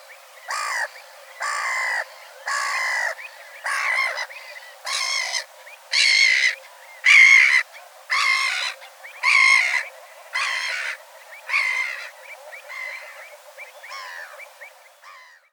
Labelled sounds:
Black-headed Gull (Chroicocephalus ridibundus)
- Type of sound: call